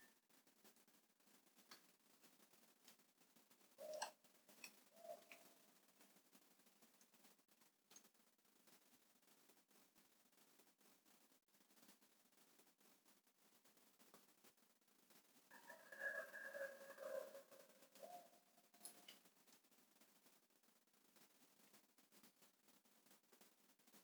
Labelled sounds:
Rufous-banded Owl (Strix albitarsis)
- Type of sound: call
- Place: SAN FRANCISCO DE LA PITA Y Oe9 (near Quito), Distrito Metropolitano de Quito, Pichincha, Ecuador
- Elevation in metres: 3000
- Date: 2021-05-08 04:15